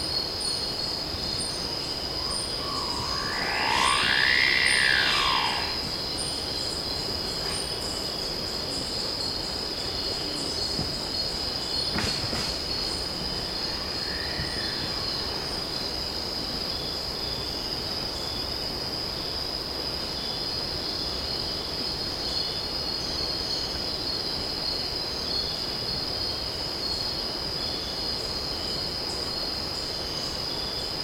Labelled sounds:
Wattled Guan (Aburria aburri)
- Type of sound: song